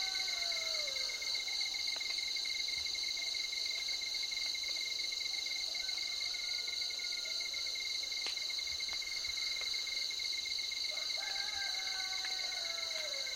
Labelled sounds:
Sulawesi Masked Owl (Tyto rosenbergii)
- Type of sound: call